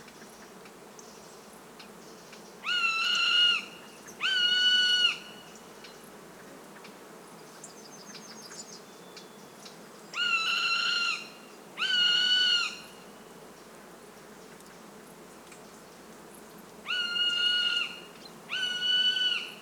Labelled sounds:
Common Buzzard (Buteo buteo)
- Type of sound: begging call